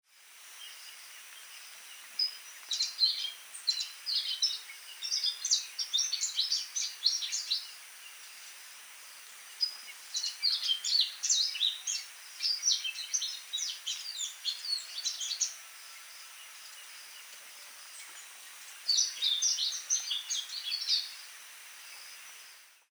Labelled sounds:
African Blue Flycatcher (Elminia longicauda)
- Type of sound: song
- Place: Bunyangabu, Kabarole, Western Region, Uganda
- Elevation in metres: 1300
- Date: 2015-03-04 10:22